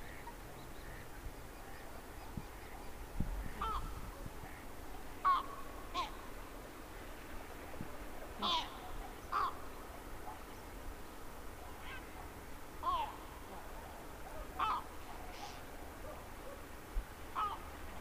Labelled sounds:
Eurasian Bittern (Botaurus stellaris)
- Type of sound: nocturnal flight call